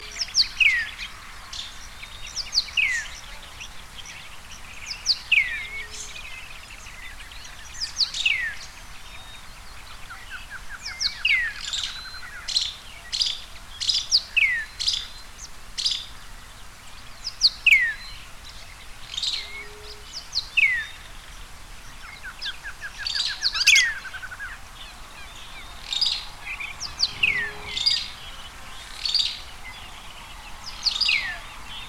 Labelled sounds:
Long-billed Wren (Cantorchilus longirostris)
- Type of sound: song
- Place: Petrolina area, Pernambuco, Brazil
- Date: 2004-01-27 08:00
- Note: ID certainty 100%. (Archiv. tape 302 side B track 32 seq. A)